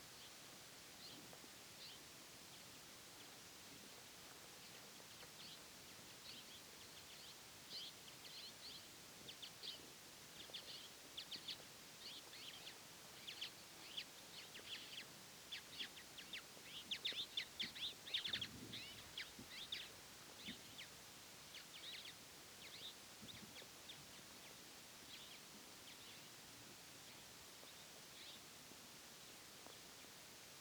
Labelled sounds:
Twite (Linaria flavirostris)
- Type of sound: flight call, nocturnal flight call
- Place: Chandmani, Khovd, Mongolia
- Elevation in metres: 3200
- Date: 2022-09-02 06:00